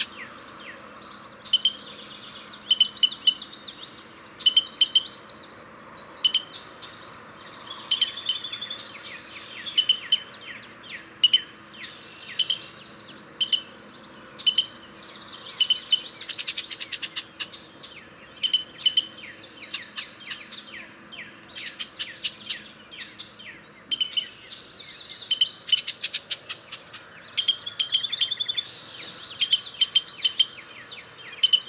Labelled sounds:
Virginia Rail (Rallus limicola)
- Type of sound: call